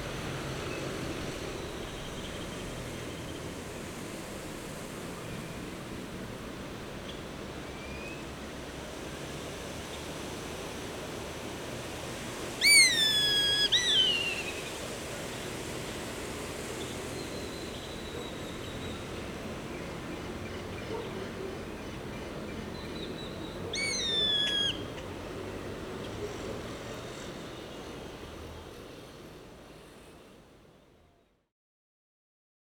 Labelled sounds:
Grey Hawk (Buteo plagiatus)